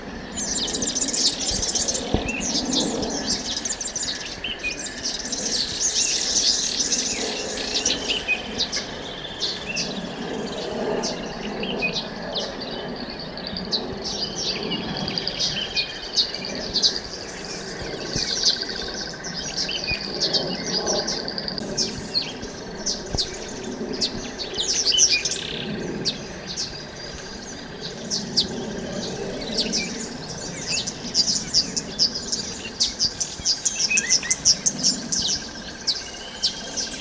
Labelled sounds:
Southern Red Bishop (Euplectes orix)
- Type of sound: call
- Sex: male
- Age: adult
- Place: Seven Dams Conservancy, Bloemfontein, Free State, South Africa
- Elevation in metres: 1400
- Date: 2020-11-24 08:00